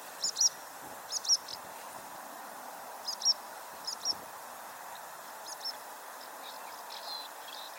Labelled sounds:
Barn Swallow (Hirundo rustica)
- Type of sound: flight call
- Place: Pinhal da Gelfa (near Vila Praia de Âncora), Caminha, Viana do Castelo, Portugal
- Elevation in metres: 10
- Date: 2022-04-03 11:57